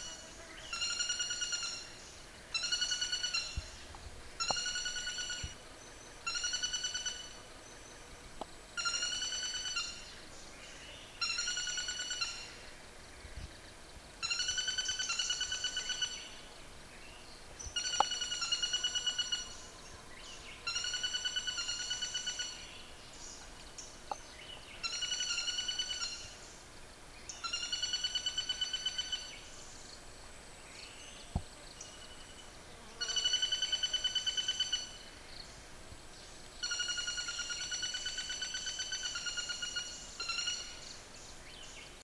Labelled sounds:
Greater Flameback (Chrysocolaptes guttacristatus)